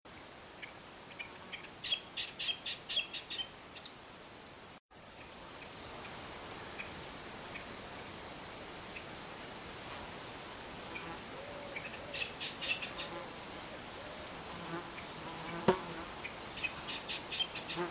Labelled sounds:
Rock Partridge (Alectoris graeca)
- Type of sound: call, song
- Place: Monti Sibillini National Park, Marche Region, Italy
- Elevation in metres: 1600
- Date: 2017-07-20 10:30
- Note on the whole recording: A bird calling from the rocky 'n'grassy slopes of M. Sibilla.If you happen to hear it from afar